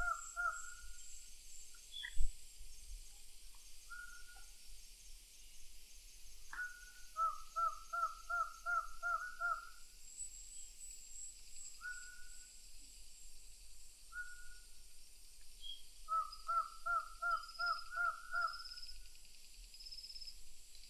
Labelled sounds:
White-shouldered Antshrike (Thamnophilus aethiops)
- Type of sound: song